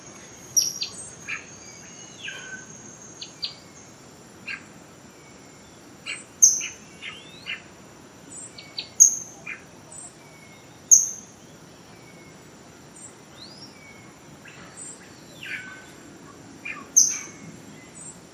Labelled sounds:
Guianan Tyrannulet (Zimmerius acer)
- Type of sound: call
- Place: Manaus, Amazonas, Brazil
- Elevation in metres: 110
- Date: 2019-07-30 8:28